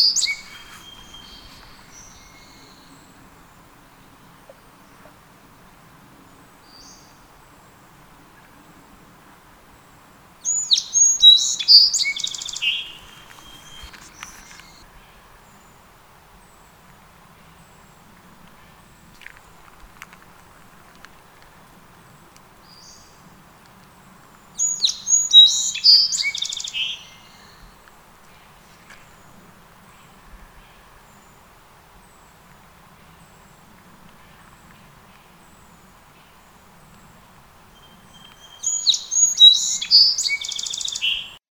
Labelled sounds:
Song Sparrow (Melospiza melodia)
- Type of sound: song